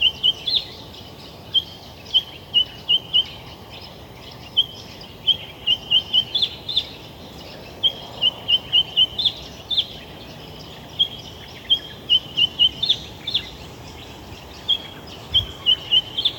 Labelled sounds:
White-throated Honeyeater (Melithreptus albogularis)
- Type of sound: dawn song